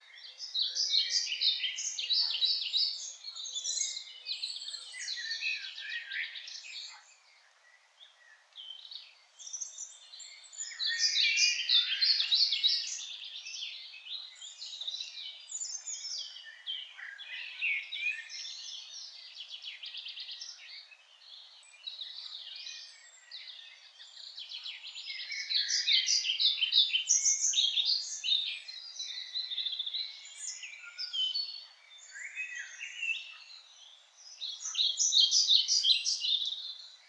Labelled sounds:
European Pied Flycatcher (Ficedula hypoleuca)
- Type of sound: song
- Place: Hoenderloo, Apeldoorn, Gelderland, Netherlands
- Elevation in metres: 90
- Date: 2017-05-13 16:50